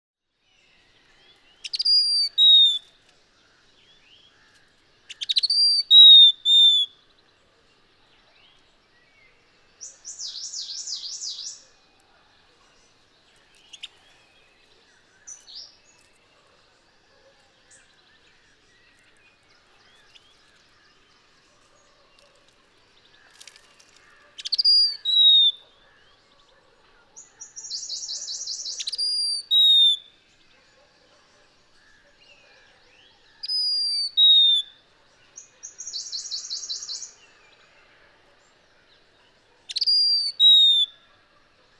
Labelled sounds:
Streaked Laughingthrush (Trochalopteron lineatum)
- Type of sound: song
- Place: Srinagar--Shankaracharya Forest, Jammu and Kashmir, India
- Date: 2019-07-05 5:25